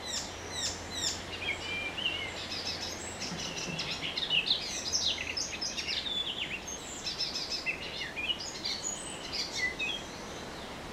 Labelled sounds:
Icterine Warbler (Hippolais icterina)